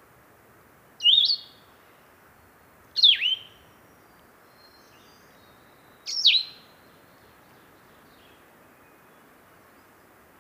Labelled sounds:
Blue-headed Vireo (Vireo solitarius)
- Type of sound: song